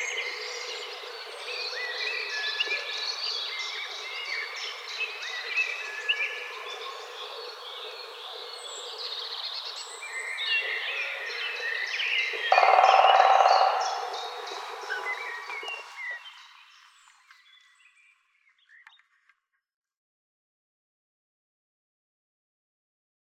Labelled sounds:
Grey-headed Woodpecker (Picus canus)